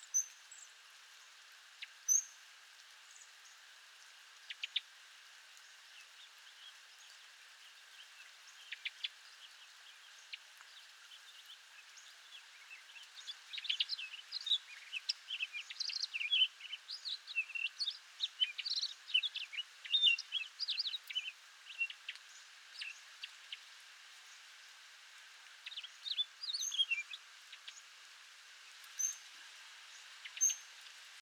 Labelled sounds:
Hermit Thrush (Catharus guttatus)
- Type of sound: call